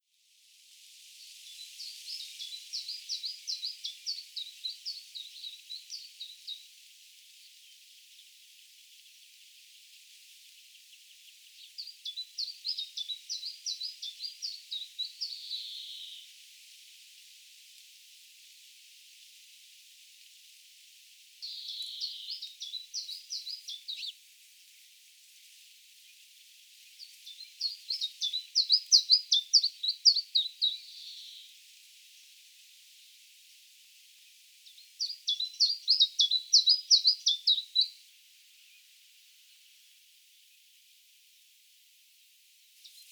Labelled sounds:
Common Chiffchaff (Phylloscopus collybita)
- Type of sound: song
- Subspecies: tristis
- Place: Midden-Eierland, De Cocksdorp, Texel, Noord-Holland, Netherlands
- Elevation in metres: 0
- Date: 2020-06-02 14:00